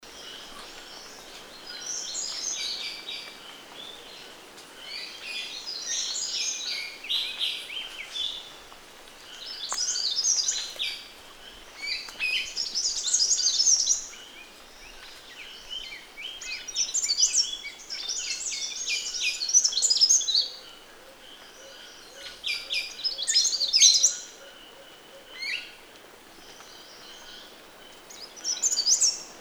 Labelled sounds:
Island Leaf Warbler (Phylloscopus poliocephalus)
- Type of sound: song
- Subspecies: becki
- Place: Chupukama Ridge Guadalcanal 1470m, Solomon Islands
- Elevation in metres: 1450
- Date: 2015-09-13 18:41